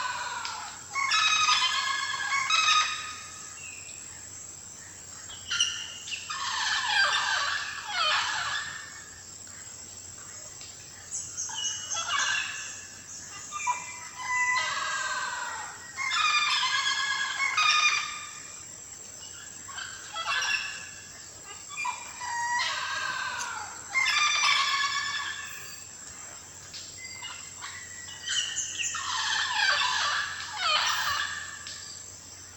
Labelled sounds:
Southern Mealy Amazon (Amazona farinosa)
- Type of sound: song